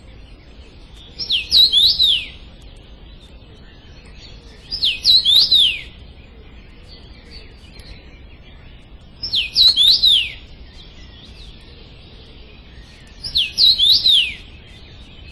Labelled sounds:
Common Rosefinch (Carpodacus erythrinus)
- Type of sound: song
- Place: Trstená, Oravská priehrada, záliv Jelešňa, Slovakia
- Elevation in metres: 603
- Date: 2017-06-06 07:00
- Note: singing male